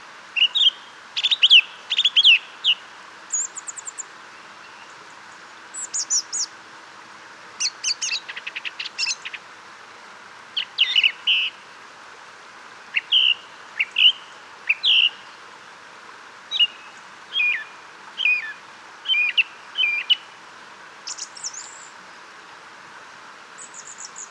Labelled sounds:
Song Thrush (Turdus philomelos)
- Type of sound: song